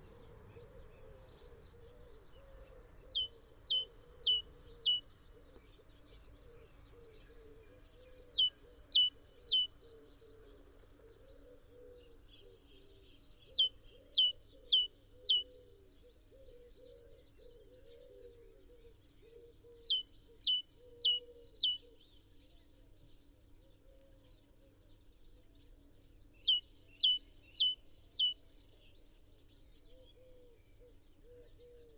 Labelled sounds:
Great Tit (Parus major)
- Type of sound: song